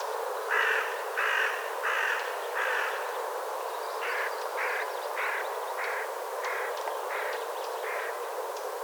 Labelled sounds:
Carrion Crow (Corvus corone)
- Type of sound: call
- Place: Baikal Ringing Station, Tankhoy, Irkutsk, Russian Federation
- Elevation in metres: 440
- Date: 2018-05-28